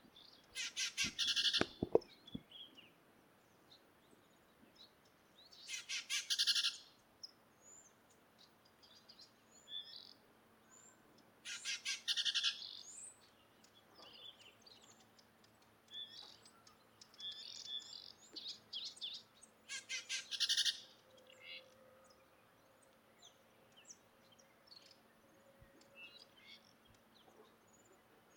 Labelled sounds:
Rattling Cisticola (Cisticola chiniana)
- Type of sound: song
- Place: Enashipai, Karagita, Nakuru County, Kenya
- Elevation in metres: 1900
- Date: 2015-10-16 11:30